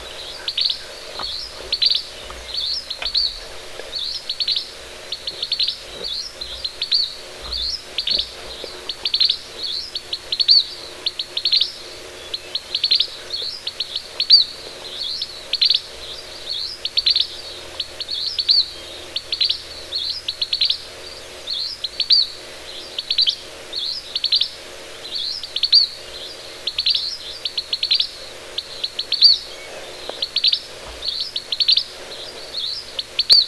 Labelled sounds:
Black-capped Flycatcher (Empidonax atriceps)
- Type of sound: dawn song
- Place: Bajo Gloria, Genesis II Natural Area, Costa Rica
- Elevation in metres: 2300
- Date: 1992-03-24 06:20
- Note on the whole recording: Short buzzy call from an unidentified species overlaps in the background